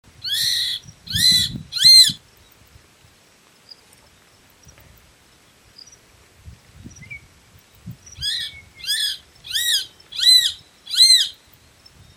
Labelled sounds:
Roadside Hawk (Rupornis magnirostris)
- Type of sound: song
- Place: Santa Rita do Novo Destino, Goiás, Chácara Jayrson, Brazil
- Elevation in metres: 500
- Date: 2018-02-07 07:18